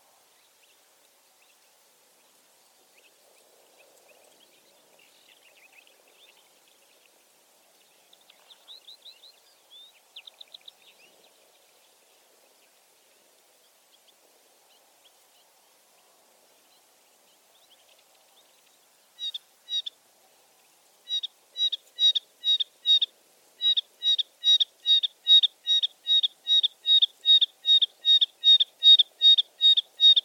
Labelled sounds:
Karoo Eremomela (Eremomela gregalis)